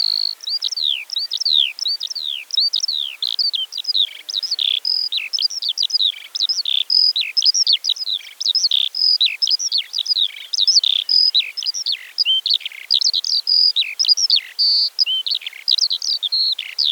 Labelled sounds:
Eurasian Skylark (Alauda arvensis)
- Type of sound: song